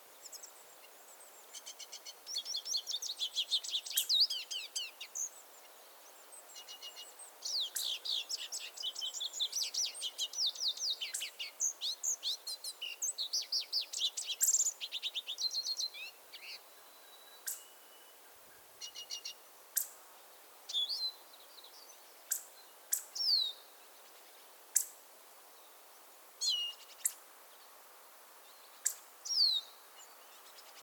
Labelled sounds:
Lesser Goldfinch (Spinus psaltria)